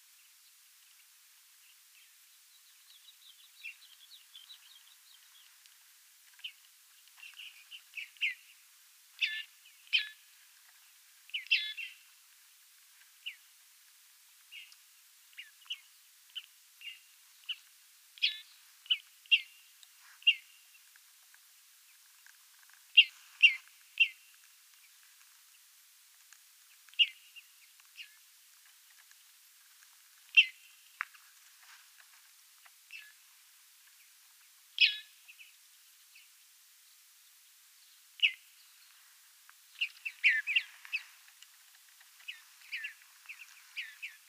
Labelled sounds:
Western Bluebird (Sialia mexicana)
- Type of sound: call